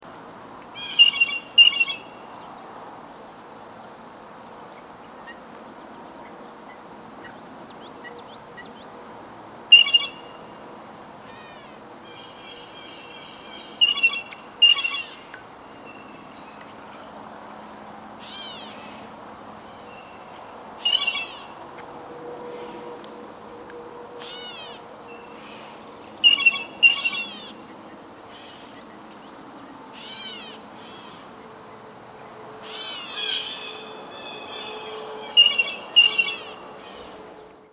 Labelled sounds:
Blue Jay (Cyanocitta cristata)
- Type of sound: call
- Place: Carver Park Reserve, Carver, Minnesota, United States
- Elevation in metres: 300
- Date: 2011-08-28 08:00
- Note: 'queedle' call